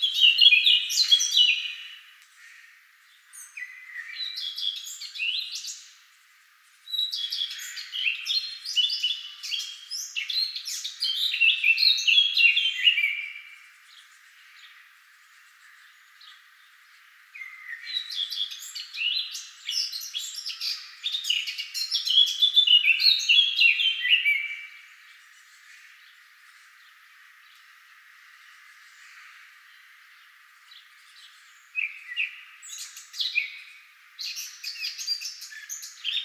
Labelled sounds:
Eurasian Blackcap (Sylvia atricapilla)
- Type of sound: song